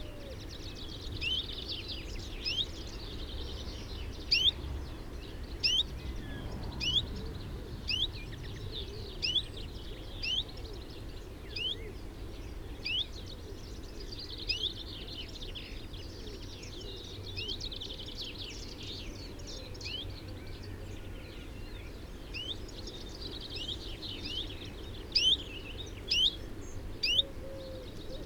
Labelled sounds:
Common Chiffchaff (Phylloscopus collybita)